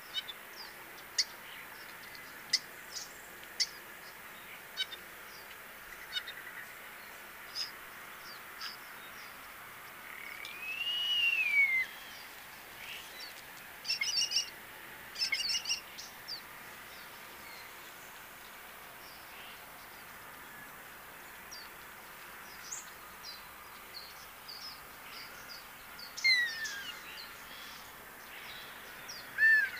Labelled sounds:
Common Starling (Sturnus vulgaris)
- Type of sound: song